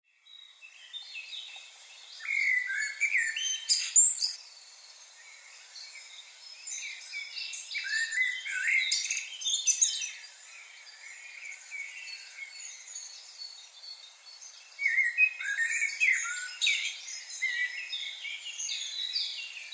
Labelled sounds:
Common Blackbird (Turdus merula)
- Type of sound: song
- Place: Madonas novads, Vidzeme, Latvia
- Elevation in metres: 100
- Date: 2016-05-15 04:30
- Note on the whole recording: Probaby the same as in 2017. Recorded from webcam Lesser spotted eagle (Mazais erglis) 2, Madonas novads, Vidzeme, Latvia